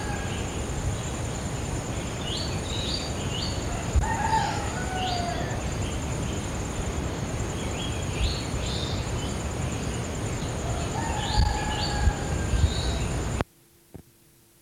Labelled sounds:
Pohnpei Flycatcher (Myiagra pluto)
- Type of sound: call